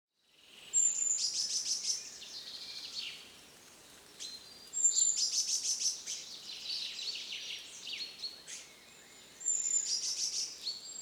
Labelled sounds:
Eurasian Blue Tit (Cyanistes caeruleus)
- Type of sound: call
- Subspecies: raddei
- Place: Darkesh, Maneh Va Samalqan, North Khorasan Province, Iran
- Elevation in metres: 1600
- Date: 2022-04-30 11:10